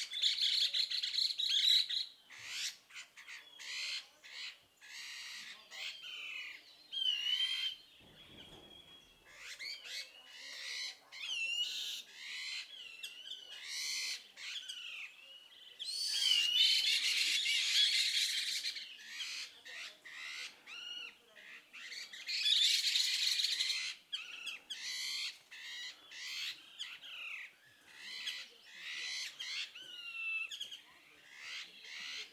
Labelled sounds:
White-throated Laughingthrush (Pterorhinus albogularis)